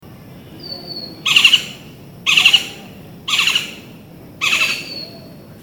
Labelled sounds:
Velasquez's Woodpecker (Melanerpes santacruzi)
- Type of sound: song
- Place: Barra de Santiago, Jujutla, Ahuachapan, El Salvador
- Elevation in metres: 10
- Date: 2014-05-15 11:30